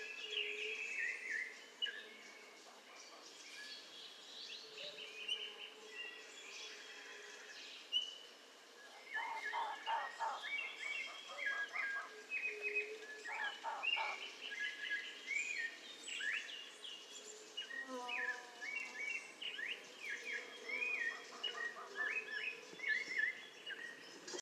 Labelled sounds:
White-throated Thrush (Turdus assimilis)
- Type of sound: song